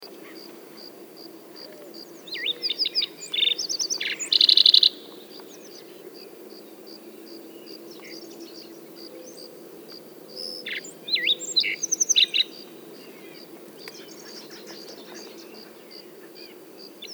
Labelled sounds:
Lark Sparrow (Chondestes grammacus)
- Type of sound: song
- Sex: male
- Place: Deer Creek Hills Preserve, Sacramento County, California, United States
- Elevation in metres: 110
- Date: 2023-06-09 08:30
- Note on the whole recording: Two Lark Sparrows on this, one close one further away